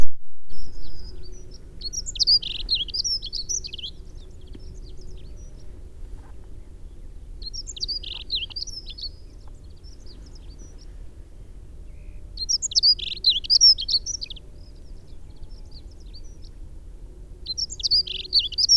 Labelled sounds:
Dunnock (Prunella modularis)
- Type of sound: call
- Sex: male
- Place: Ryedale (near West Lutton), North Yorkshire, England, United Kingdom
- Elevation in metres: 100
- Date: 2012-03-31 08:57